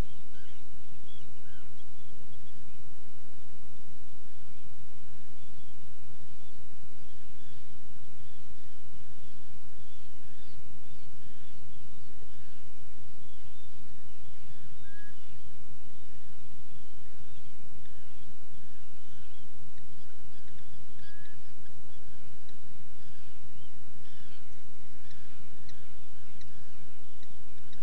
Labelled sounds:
Common Tern (Sterna hirundo)
- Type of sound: flight call